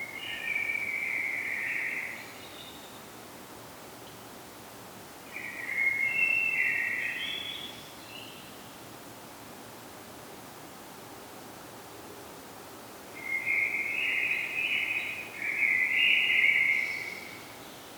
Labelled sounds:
Common Blackbird (Turdus merula)
- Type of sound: song